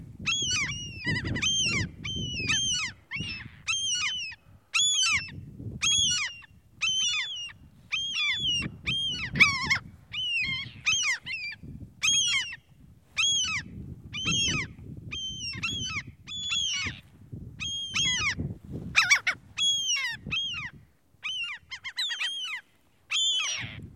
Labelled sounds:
Common Gull (Larus canus)
- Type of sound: alarm call
- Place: Km143 N, Labitnangi, Priuralsky District, Yamalo-Nenets Autonomous Okrug, Russian Federation
- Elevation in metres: 60
- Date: 2015-06-14 10:30